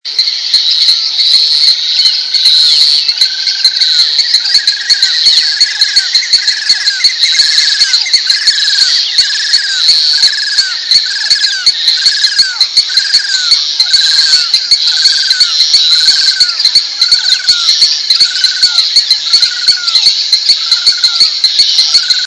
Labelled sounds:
Ash-throated Crake (Porzana albicollis)
- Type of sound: duet, song
- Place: Engenho Opinioso, Amaraji, Pernambuco, Brazil
- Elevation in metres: 550
- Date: 2005-04-15 17:55